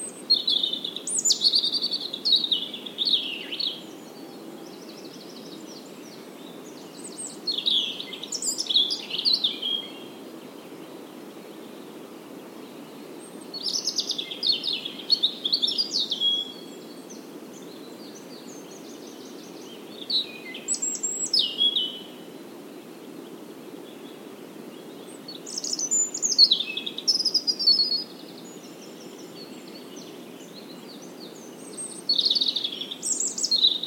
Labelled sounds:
European Robin (Erithacus rubecula)
- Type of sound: song